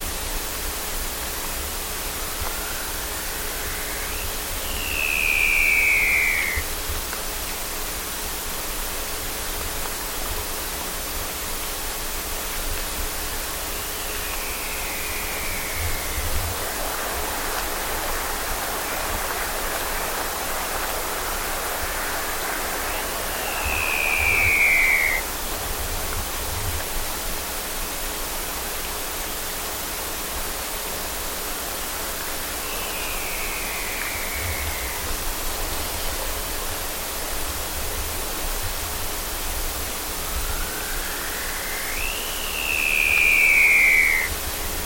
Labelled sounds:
Swallow-tailed Nightjar (Uropsalis segmentata)
- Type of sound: song
- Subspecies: kalinowskii
- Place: Calla Calla to Leymebamba, Amazonas, Peru
- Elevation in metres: 2700
- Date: 2014-05-17 05:30